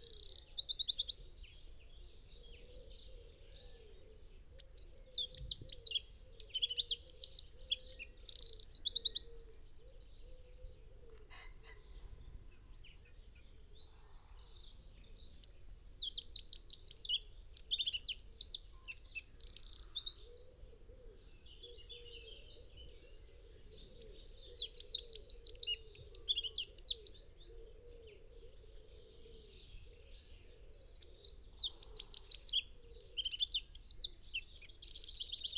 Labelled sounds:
Eurasian Wren (Troglodytes troglodytes)
- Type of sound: song